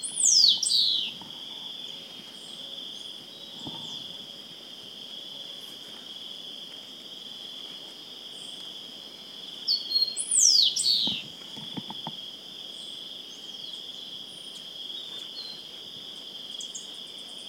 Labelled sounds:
Rufous-collared Sparrow (Zonotrichia capensis)
- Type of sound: song